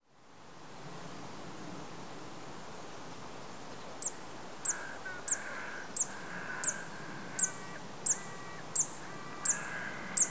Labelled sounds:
Zitting Cisticola (Cisticola juncidis)
- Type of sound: song
- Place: Gemeinde Koblach (near Koblach), Feldkirch District, Vorarlberg, Austria
- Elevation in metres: 420
- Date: 2022-08-28 08:35